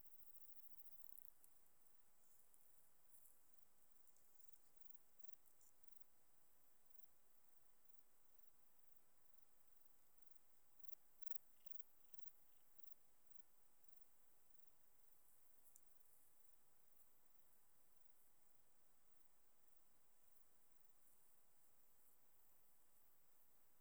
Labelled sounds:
Platycleis affinis
- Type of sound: calling song